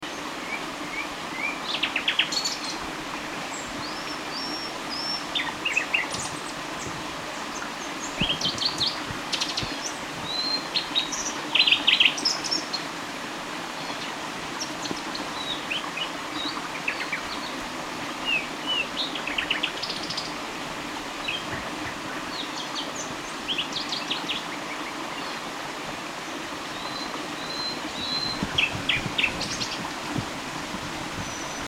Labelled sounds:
Common Nightingale (Luscinia megarhynchos)
- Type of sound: song
- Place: Del Monte Estate (south), Thika, Kenya
- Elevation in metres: 1400
- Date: 2016-11-05 11:00